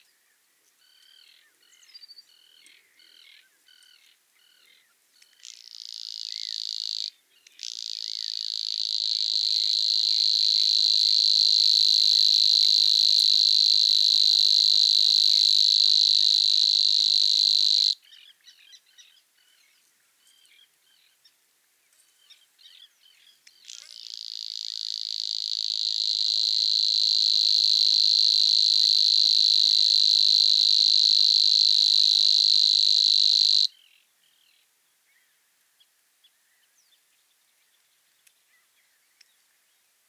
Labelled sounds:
Savi's Warbler (Locustella luscinioides)
- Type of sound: song
- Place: Bernissart, Hainaut, Wallonie, Belgium
- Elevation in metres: 20
- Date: 2019-04-23 06:00